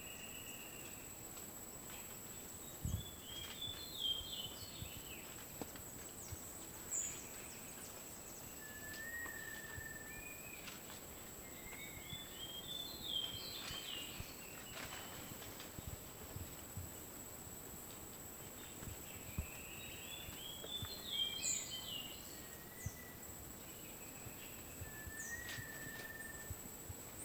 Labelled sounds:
Little Tinamou (Crypturellus soui)
- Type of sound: song